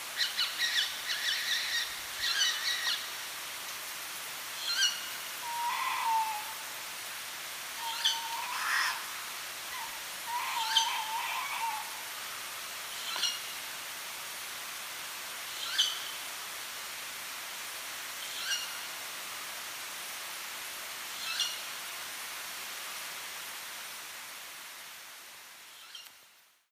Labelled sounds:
Tawny Owl (Strix aluco)